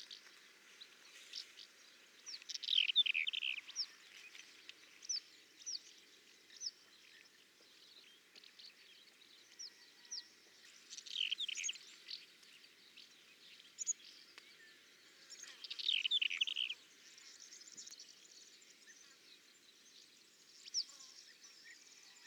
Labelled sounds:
Western Black-eared Wheatear (Oenanthe hispanica)